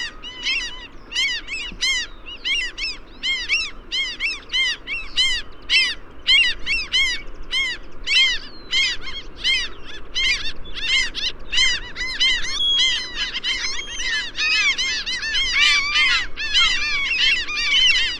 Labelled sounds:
Common Gull (Larus canus)